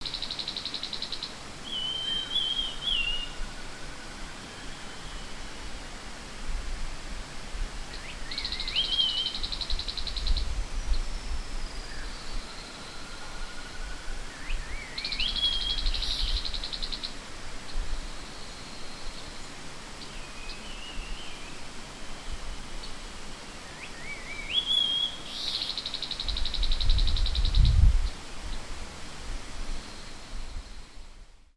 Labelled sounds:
Grey-headed Babbler (Stachyris poliocephala)
- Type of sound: song
- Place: Taman Rimba Ampang, Selangor, Malaysia
- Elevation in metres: 110
- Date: 2010-02-20 08:46